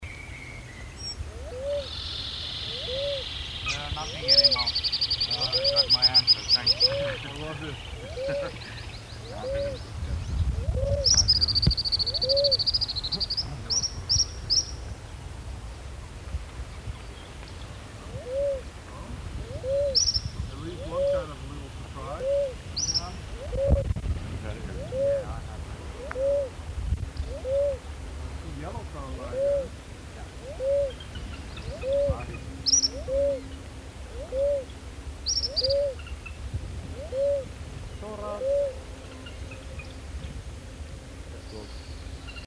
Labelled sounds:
Ecuadorian Ground Dove (Columbina buckleyi)
- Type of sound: song
- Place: Manabí: La Segua marsh (Chone lakes), Ecuador
- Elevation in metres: 18
- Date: 2015-03-25 10:55
- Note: Hedgerows in dry country